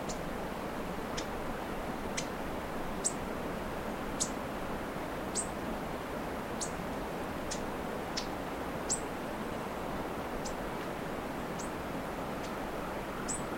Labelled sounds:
Scarlet-bellied Mountain Tanager (Anisognathus igniventris)
- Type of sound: song